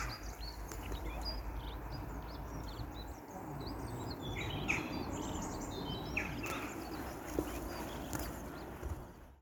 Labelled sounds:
Dunnock (Prunella modularis)
- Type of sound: song
- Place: Ventnor, Isle of Wight, England, United Kingdom
- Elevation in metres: 40
- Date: 2021-01-25 13:11